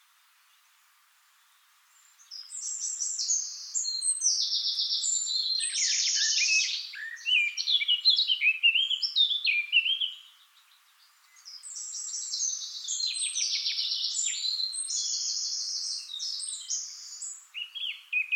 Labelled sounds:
Eurasian Blackcap (Sylvia atricapilla)